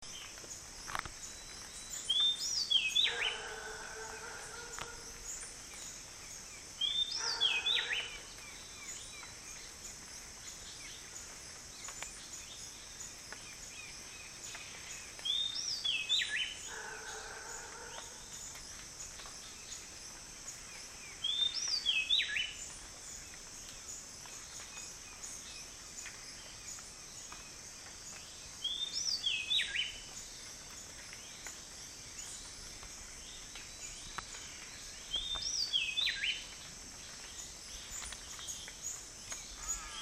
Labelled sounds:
Spot-breasted Wren (Pheugopedius maculipectus)
- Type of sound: song
- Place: Desembarcadero Wimpí, south of Krausirpi, Departamento de Gracias a Dios, Honduras
- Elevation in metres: 60
- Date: 2020-02-11 06:00